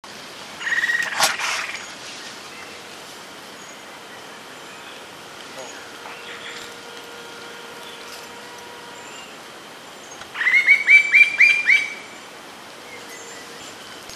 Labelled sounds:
Cream-colored Woodpecker (Celeus flavus)
- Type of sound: song
- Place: Britânia, Goiás, Brazil
- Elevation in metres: 280
- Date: 2018-08-25 9:38